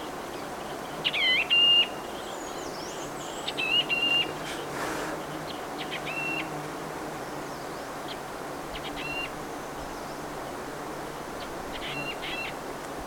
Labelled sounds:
Siberian Nuthatch (Sitta arctica)